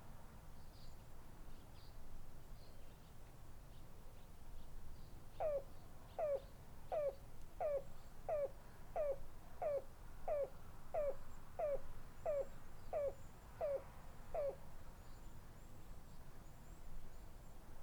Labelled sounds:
Yellow-billed Cuckoo (Coccyzus americanus)
- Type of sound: call